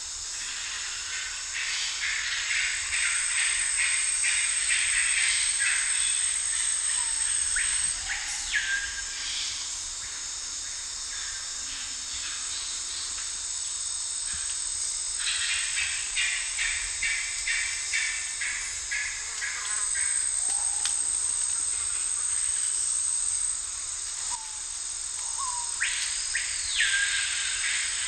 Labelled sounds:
Grey-winged Trumpeter (Psophia crepitans)
- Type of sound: call